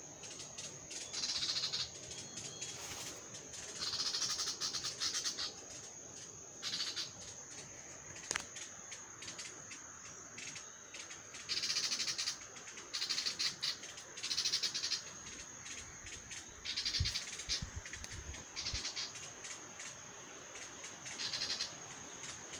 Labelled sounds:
Bay Wren (Cantorchilus nigricapillus)
- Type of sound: call